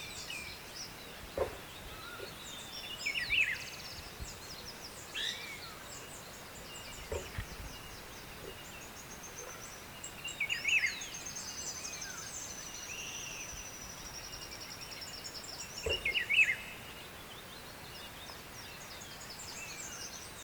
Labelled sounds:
Rufous-browed Peppershrike (Cyclarhis gujanensis)
- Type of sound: song